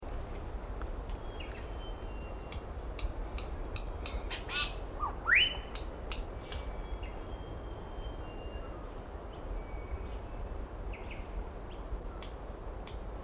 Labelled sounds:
Southern Variable Pitohui (Pitohui uropygialis)
- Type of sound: song
- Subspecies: meridionalis
- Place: lower trail above powerstation, Tabubil, Western Province, Papua New Guinea
- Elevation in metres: 550
- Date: 1996-08-09
- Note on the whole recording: Reference: NG3: 4:30-6:03